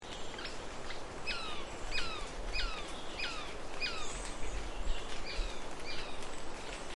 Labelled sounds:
Ochre-bellied Flycatcher (Mionectes oleagineus)
- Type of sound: song
- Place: Reserva Ecológica de Guapi Açu (REGUA), RJ, Brazil
- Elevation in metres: 30
- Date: 2011-11-16 08:43
- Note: Brief sample of typical, natural song. Recorded along the "Green trail" which is away from the main lodge grounds and wetlands and heads into the higher hills in the reserve